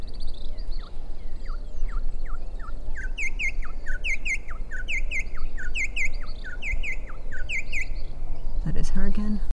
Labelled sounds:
Venezuelan Troupial (Icterus icterus)
- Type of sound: song
- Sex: female
- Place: Cabo Rojo National Wildlife Refuge, Cabo Rojo, Puerto Rico
- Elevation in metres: 20
- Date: 2013-05-31 06:20